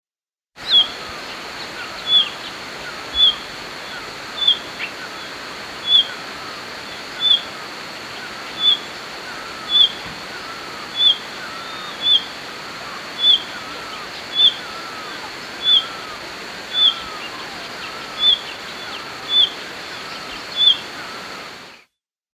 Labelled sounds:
Blue-capped Rock Thrush (Monticola cinclorhyncha)
- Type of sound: call
- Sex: female
- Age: adult
- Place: Rimchu, Punakha, Bhutan
- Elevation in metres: 1450
- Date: 1994-05-21 10:30